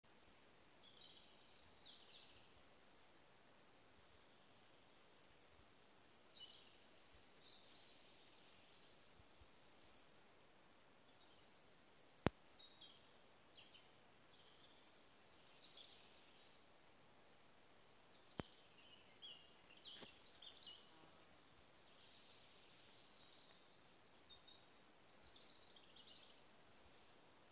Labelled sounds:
European Robin (Erithacus rubecula)
- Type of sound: song
- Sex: male
- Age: adult
- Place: Üçsaray, Ulus, Bartın, Turkey
- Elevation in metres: 1600
- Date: 2017-05-09 10:40